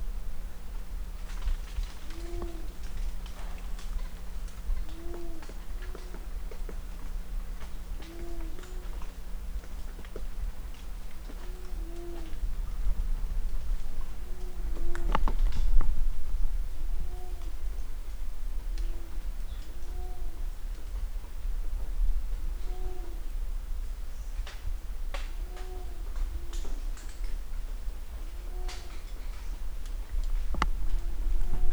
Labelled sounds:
Grey-headed Dove (Leptotila plumbeiceps)
- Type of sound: song